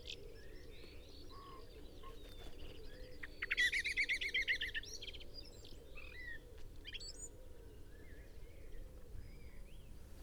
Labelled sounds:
Common Blackbird (Turdus merula)